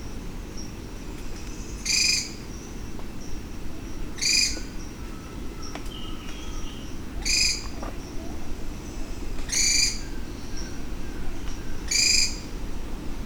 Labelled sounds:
Drab-breasted Bamboo Tyrant (Hemitriccus diops)
- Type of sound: song